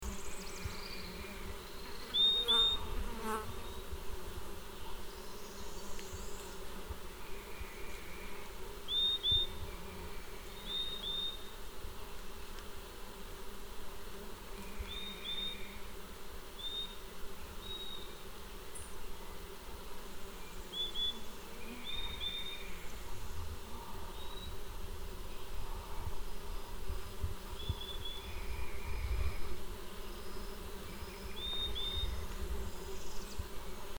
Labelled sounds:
Purple-throated Euphonia (Euphonia chlorotica)
- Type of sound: song
- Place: Forestal Belga (Cruce Caballero), San Pedro, Misiones, Argentina
- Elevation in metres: 420
- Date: 2019-10-17 10:00
- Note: BLL531-07 "AVES ARGENTINAS/AOP Inventario Fauna"